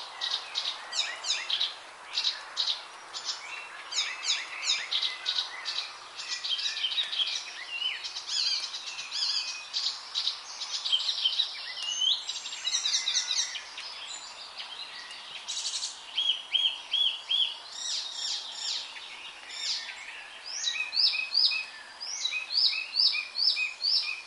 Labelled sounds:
Icterine Warbler (Hippolais icterina)
- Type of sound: song